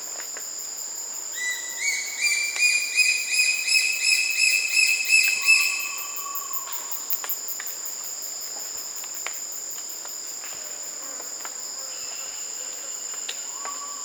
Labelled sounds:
Moluccan Goshawk (Accipiter henicogrammus)
- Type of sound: song